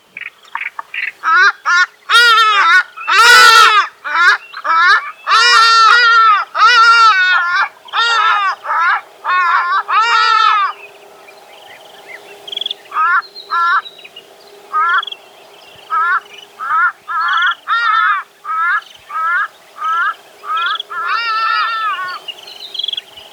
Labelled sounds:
Hadada Ibis (Bostrychia hagedash)
- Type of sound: flight call
- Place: Klerksdorp, Southern DC, North West, South Africa
- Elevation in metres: 1400
- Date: 2019-02-05 05:30
- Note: Two birds calling as they fly overhead